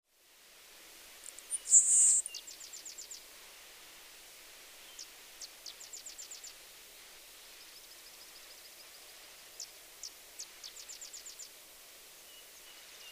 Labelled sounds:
LeConte's Sparrow (Ammospiza leconteii)
- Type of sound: song
- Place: Lavell Township (near Zim), St. Louis County, Minnesota, United States
- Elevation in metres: 400
- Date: 2021-06-19 06:55